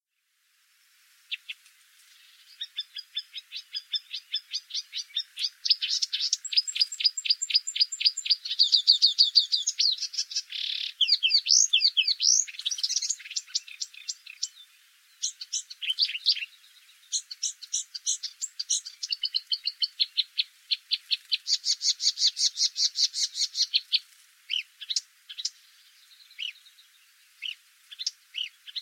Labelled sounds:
Marsh Warbler (Acrocephalus palustris)
- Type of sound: song
- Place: Badra-Kleiner Eller, Kyffhaeuser, Thueringen, Germany
- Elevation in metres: 230
- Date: 2006-05-26
- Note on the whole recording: Noon. At a wet place (dolina) surrounded with shrubs. Garden warbler at 1.21, 1.28, 1.37, 1.56 and 2.06